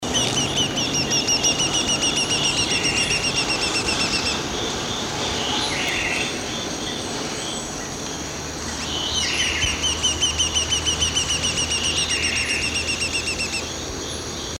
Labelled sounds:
Duida Woodcreeper (Lepidocolaptes duidae)
- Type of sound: song
- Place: Orellana: 'Maxus' road km 40 (30 km SSE Pompeya), Ecuador
- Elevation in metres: 250
- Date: 1994-07-02 06:45